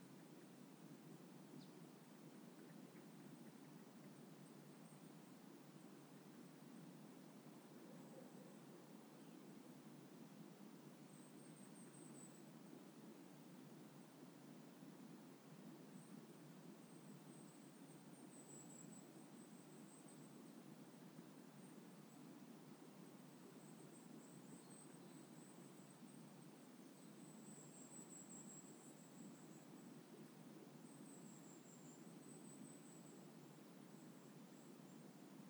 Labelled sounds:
Goldcrest (Regulus regulus)
- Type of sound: call
- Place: Bobingen / Schwettinger -in Bayern, Germany
- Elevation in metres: 516
- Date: 2020-11-01